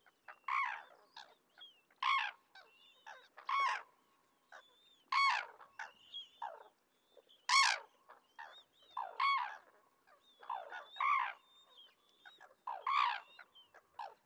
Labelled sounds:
Red-crowned Crane (Grus japonensis)